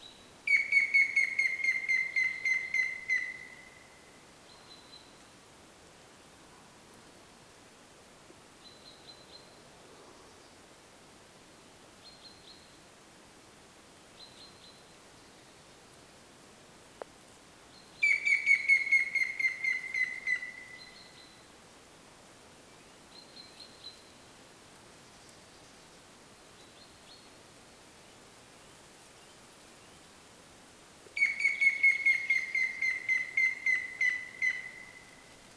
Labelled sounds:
Grey-headed Woodpecker (Picus canus)
- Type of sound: song
- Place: Bódvaszilas, Edelény District, Borsod-Abaúj-Zemplén, Hungary
- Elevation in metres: 380
- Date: 2012-03-16 16:00
- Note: Not modified. Mature deciduous forest. No exact coordinates